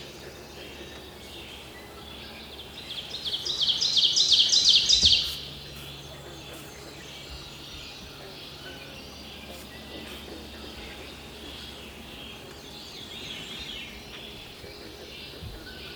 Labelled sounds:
Ovenbird (Seiurus aurocapilla)
- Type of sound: song